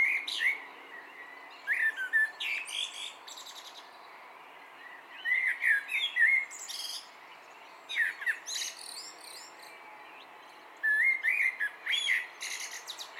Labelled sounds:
Common Blackbird (Turdus merula)
- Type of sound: song